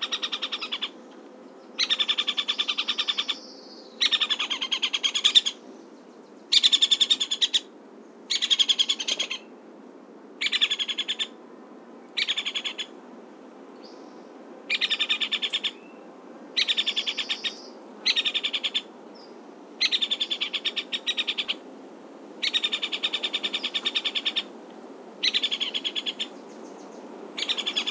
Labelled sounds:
Hairy Woodpecker (Leuconotopicus villosus)
- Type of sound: call